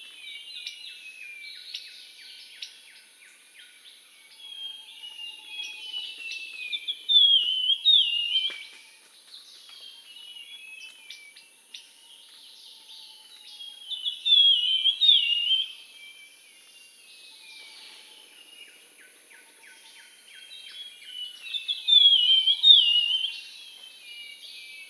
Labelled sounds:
Grey-headed Babbler (Stachyris poliocephala)